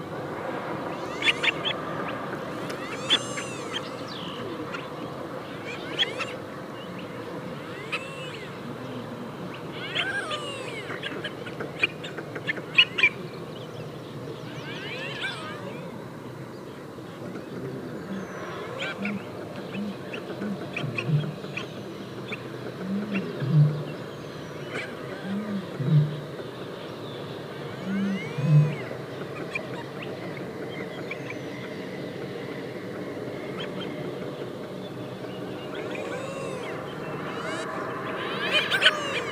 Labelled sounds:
Common Pochard (Aythya ferina)
- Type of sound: song and calls of males and females